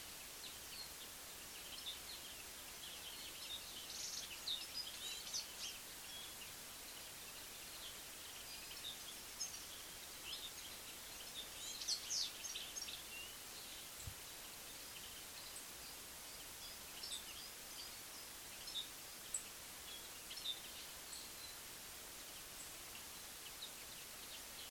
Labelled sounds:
European Goldfinch (Carduelis carduelis)